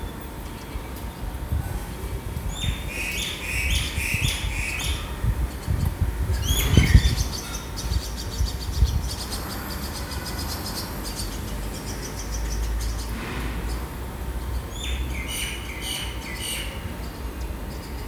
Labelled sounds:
Common Myna (Acridotheres tristis)
- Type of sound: begging call, song
- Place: Ragamalika Phase I (near Chennai), Kanchipuram, Tamil Nadu, India
- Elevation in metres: 20
- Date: 2018-07-14 17:00